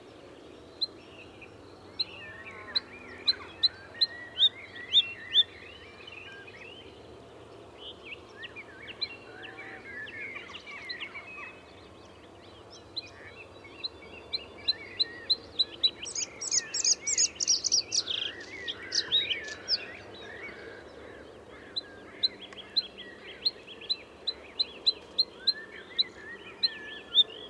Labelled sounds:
Bluethroat (Luscinia svecica)
- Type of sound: song